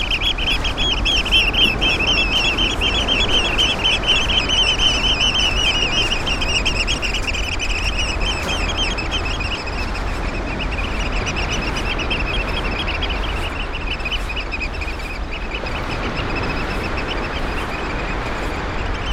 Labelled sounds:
Eurasian Oystercatcher (Haematopus ostralegus)
- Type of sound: call